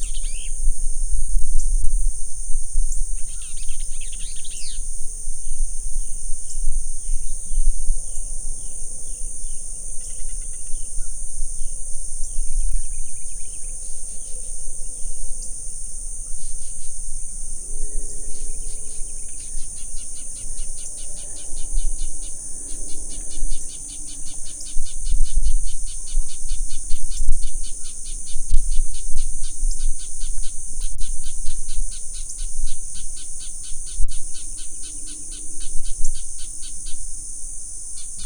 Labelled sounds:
Bell's Vireo (Vireo bellii)